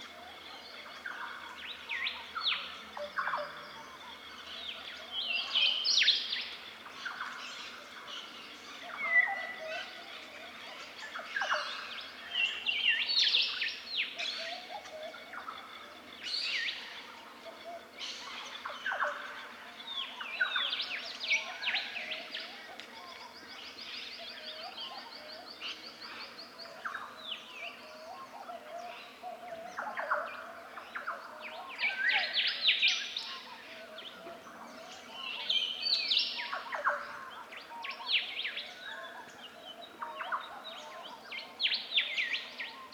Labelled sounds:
Rufous Whistler (Pachycephala rufiventris)
- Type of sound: song